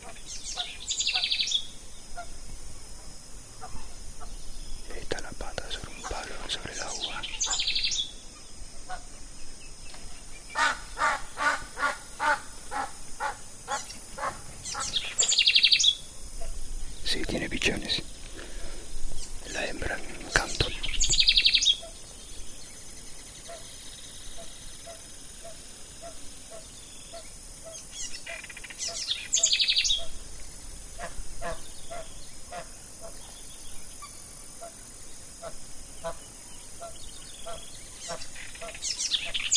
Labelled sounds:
Muscovy Duck (Cairina moschata)
- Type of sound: alarm call